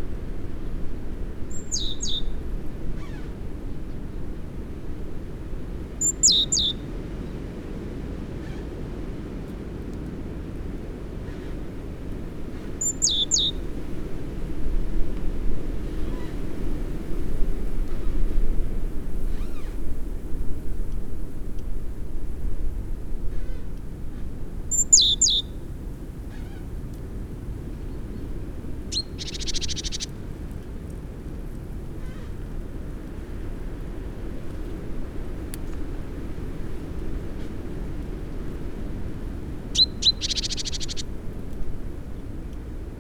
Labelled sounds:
Great Tit (Parus major)
- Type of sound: call